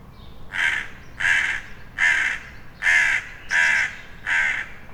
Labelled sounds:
Hooded Crow (Corvus cornix)
- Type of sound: call
- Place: Spreewaldplatz (Berlin) (near Berlin), Berlin, Germany
- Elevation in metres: 40
- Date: 2018-06-20 11:00